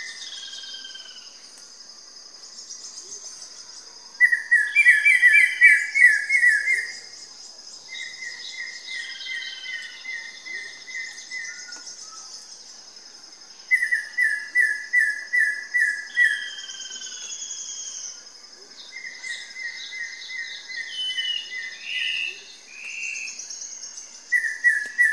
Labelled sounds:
Goeldi's Antbird (Percnostola goeldii)
- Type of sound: song